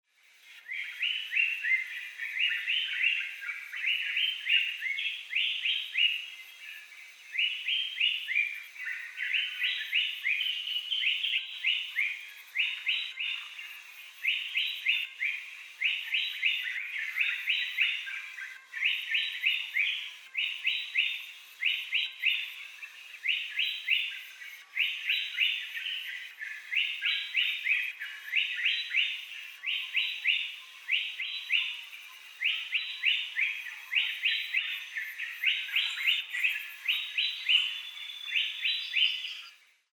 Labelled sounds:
Barred Long-tailed Cuckoo (Cercococcyx montanus)
- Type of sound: song
- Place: Mubwindi trail, Ruhija, Bwindi Impenetrable Forest, Uganda
- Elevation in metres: 2200
- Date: 2015-02-27 07:22